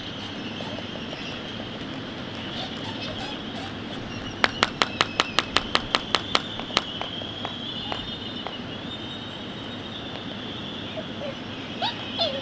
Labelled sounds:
Laysan Albatross (Phoebastria immutabilis)